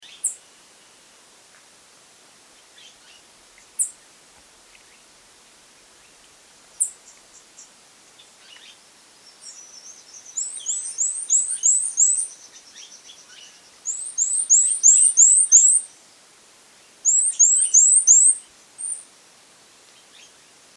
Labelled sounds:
Fawn-breasted Tanager (Pipraeidea melanonota)
- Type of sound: call, song
- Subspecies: venezuelensis
- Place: Utuana NR, Loja, Ecuador
- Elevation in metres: 2500
- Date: 2018-03-27